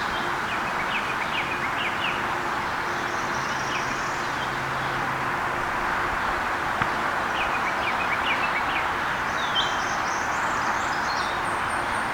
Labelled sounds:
Northern Parula (Setophaga americana)
- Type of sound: song